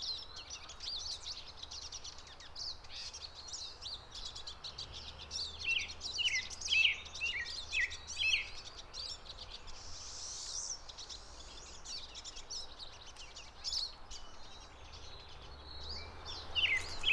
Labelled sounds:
American Robin (Turdus migratorius)
- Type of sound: song